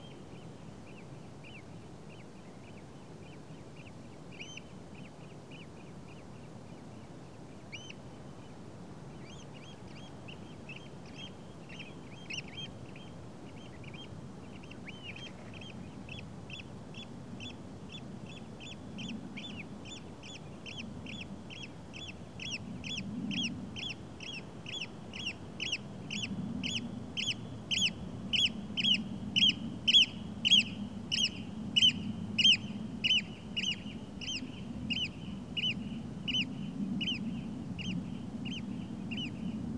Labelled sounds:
Eurasian Oystercatcher (Haematopus ostralegus)
- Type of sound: nocturnal flight call